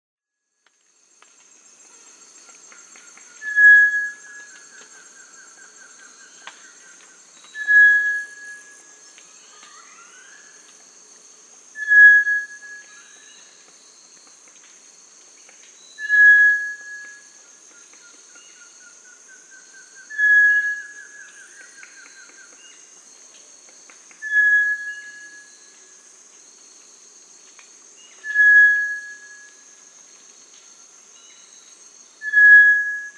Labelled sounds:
Cinereous Tinamou (Crypturellus cinereus)
- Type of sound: call, song
- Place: Senador Guiomard, Acre, Brazil
- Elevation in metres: 180
- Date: 2013-07-15 16:30